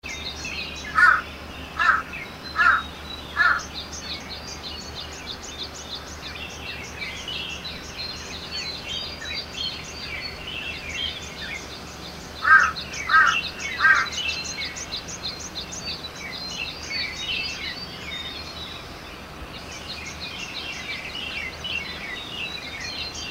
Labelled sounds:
Large-billed Crow (Corvus macrorhynchos)
- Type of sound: call
- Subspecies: colonorum
- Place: Titop Island, Cat Hai District, Hai Phong, Vietnam
- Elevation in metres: 10
- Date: 2013-04-28 06:00
- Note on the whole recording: Several seen around the boat